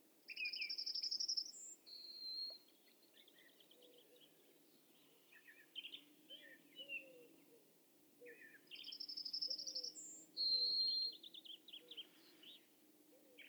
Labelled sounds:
Yellowhammer (Emberiza citrinella)
- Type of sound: song